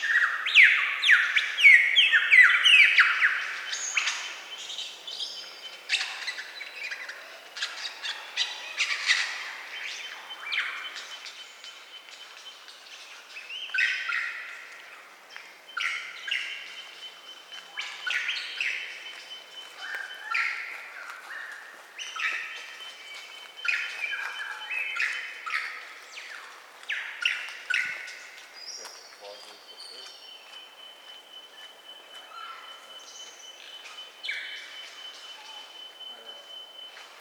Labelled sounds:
Superb Lyrebird (Menura novaehollandiae)
- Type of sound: song